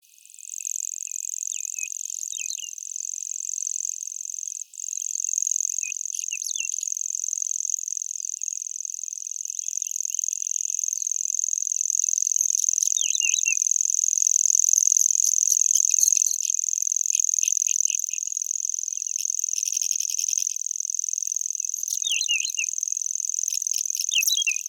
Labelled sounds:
Common Grasshopper Warbler (Locustella naevia)
- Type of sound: song
- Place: Menzelinsk, Menzelinskiy rayon, Respublika Tatarstan, Russian Federation
- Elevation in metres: 60
- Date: 2016-05-08 03:00